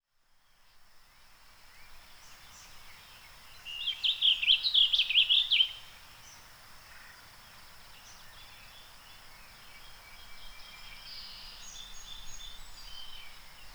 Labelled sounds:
Blue Grosbeak (Passerina caerulea)
- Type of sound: song
- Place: Valley Forge National Historical Park, Montgomery County, Pennsylvania, United States
- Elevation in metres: 60
- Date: 2023-07-02 06:31